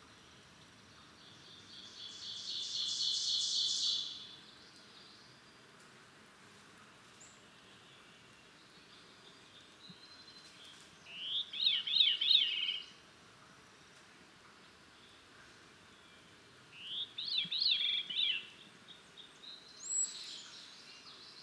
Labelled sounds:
Veery (Catharus fuscescens)